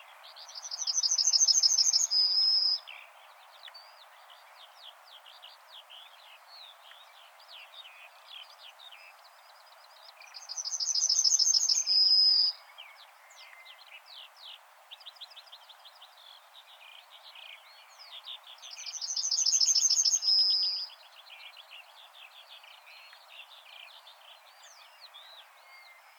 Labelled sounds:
Yellowhammer (Emberiza citrinella)
- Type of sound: song